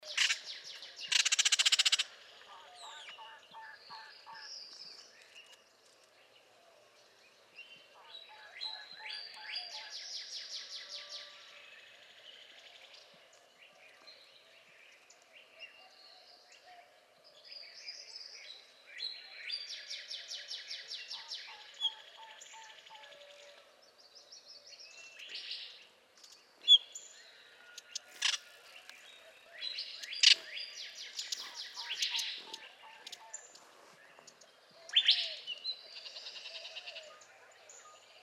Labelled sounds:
Streak-backed Oriole (Icterus pustulatus)
- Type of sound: call
- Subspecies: microstictus
- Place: Arroyo Uvalama, Álamos, Sonora, Mexico
- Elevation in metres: 400
- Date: 2018-05-10 05:41